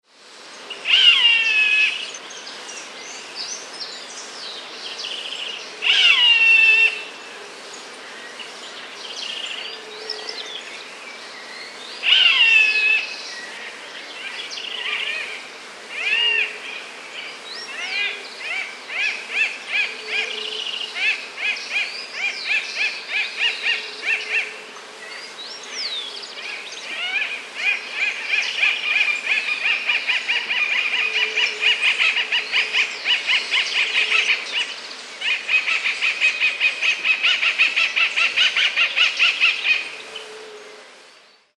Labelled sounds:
Roadside Hawk (Rupornis magnirostris)
- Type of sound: call
- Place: Saladillo-Cazon, Buenos Aires, Argentina